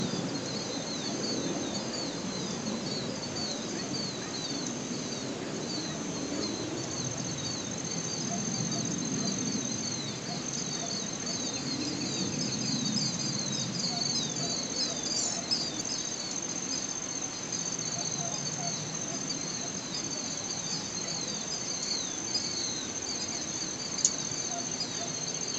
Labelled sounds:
Killdeer (Charadrius vociferus)
- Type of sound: alarm call, flight call
- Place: Canteras Margarita, Cotorro, Cuba
- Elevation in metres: 110
- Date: 2019-09-19 19:05